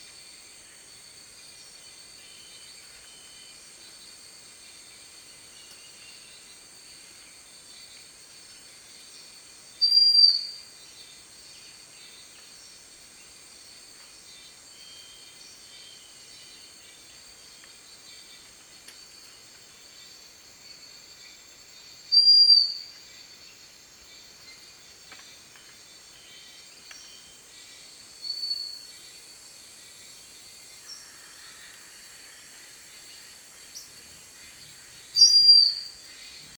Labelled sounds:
Berlepsch's Tinamou (Crypturellus berlepschi)
- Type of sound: song